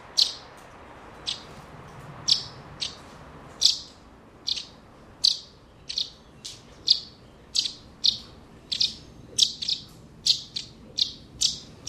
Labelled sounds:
Eurasian Crag Martin (Ptyonoprogne rupestris)
- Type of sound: begging call